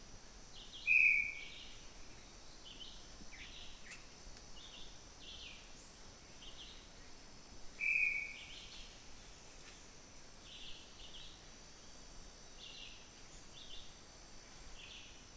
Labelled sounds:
Brown Tinamou (Crypturellus obsoletus)
- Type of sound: song
- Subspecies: obsoletus
- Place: Rio Bonito de Baixo - Nova Friburgo - RJ, Brazil
- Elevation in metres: 850
- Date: 2015-10-17 09:00
- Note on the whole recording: Three birds in different places of the forest